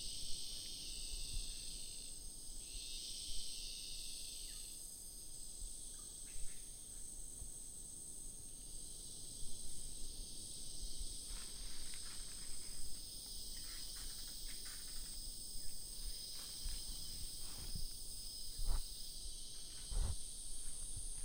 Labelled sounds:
White-headed Wren (Campylorhynchus albobrunneus)
- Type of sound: call